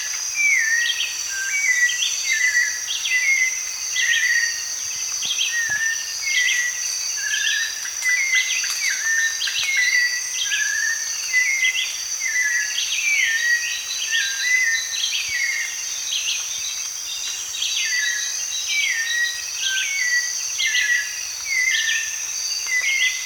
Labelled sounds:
White-necked Thrush (Turdus albicollis)
- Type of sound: song